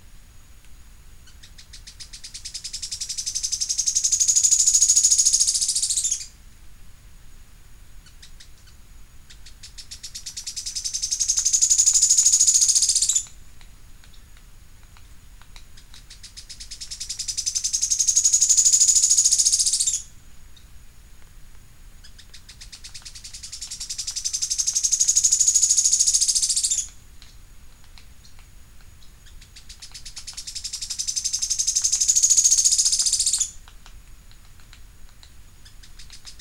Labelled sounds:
Sharp-tailed Streamcreeper (Lochmias nematura)
- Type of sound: song